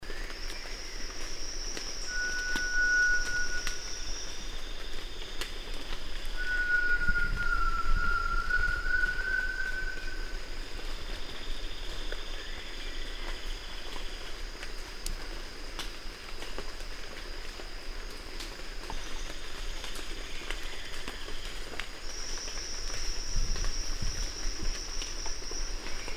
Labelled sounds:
Variegated Tinamou (Crypturellus variegatus)
- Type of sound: Song
- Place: São Gabriel da Cachoeira, Amazonas, Brazil
- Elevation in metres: 70
- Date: 2004-08-09 08:03
- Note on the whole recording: Terra firme forest. Three takes after playback of recording of own song